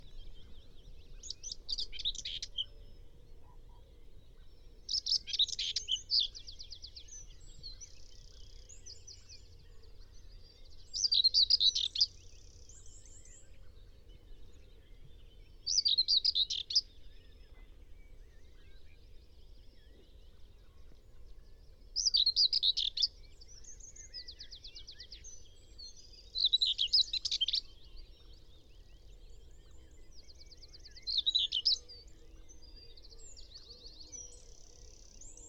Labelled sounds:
Common Whitethroat (Curruca communis)
- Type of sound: imitation, song
- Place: Lough Boora, County Offaly, Ireland
- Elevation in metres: 50
- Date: 2022-05-28 07:30